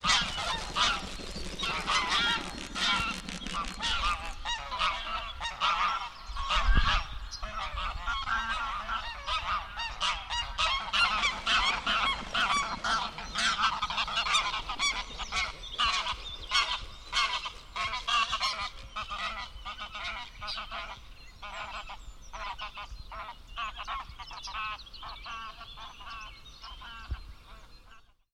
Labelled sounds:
Greylag Goose (Anser anser)
- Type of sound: call, flight call
- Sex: female, male
- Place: Pevestorfer Wiesen, Hoehbeck, Niedersachsen, Germany
- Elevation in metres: 20
- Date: 2016-05-05 05:30